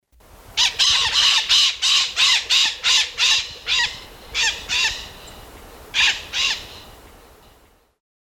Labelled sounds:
Golden-plumed Parakeet (Leptosittaca branickii)
- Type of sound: flight call
- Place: Zamora-Chinchipe: Tapichalaca reserve, Quebrada Honda, Ecuador
- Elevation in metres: 2600